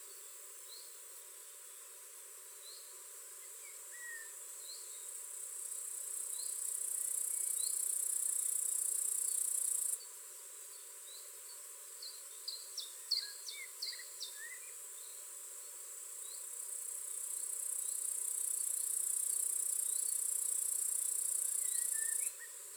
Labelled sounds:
Common Chiffchaff (Phylloscopus collybita)